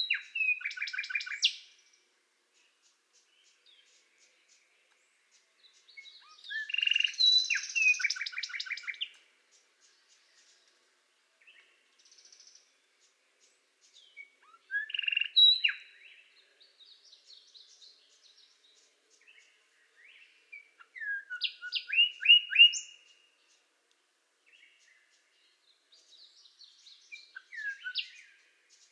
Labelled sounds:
Sinaloa Wren (Thryophilus sinaloa)